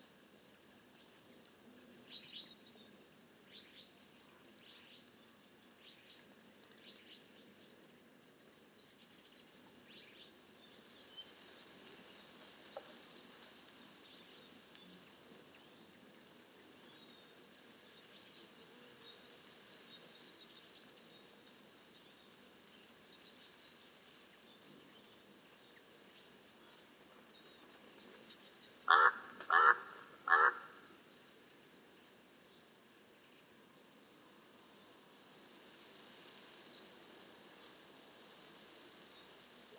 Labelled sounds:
Northern Raven (Corvus corax)
- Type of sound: call